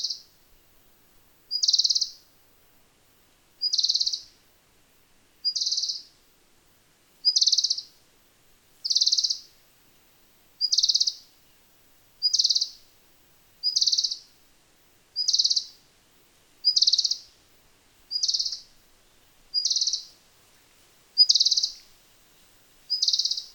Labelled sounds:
Ultramarine Flycatcher (Ficedula superciliaris)